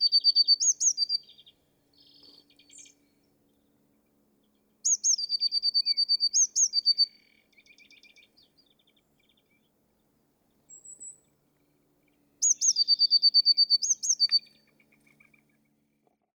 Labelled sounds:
Eurasian Blue Tit (Cyanistes caeruleus)
- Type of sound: song